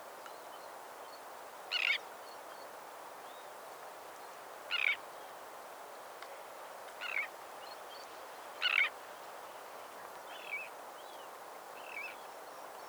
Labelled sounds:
Sandwich Tern (Thalasseus sandvicensis)
- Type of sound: flight call